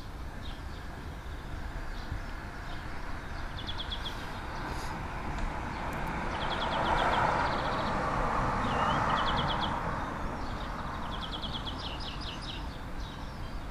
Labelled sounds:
European Greenfinch (Chloris chloris)
- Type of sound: song